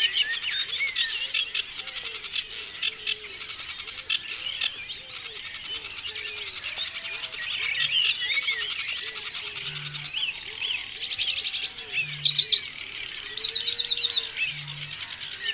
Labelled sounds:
Sedge Warbler (Acrocephalus schoenobaenus)